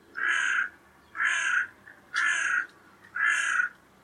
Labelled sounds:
Hooded Crow (Corvus cornix)
- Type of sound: call
- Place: Berlin-Kreuzberg, Germany
- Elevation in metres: 40
- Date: 2023-06-05 10:28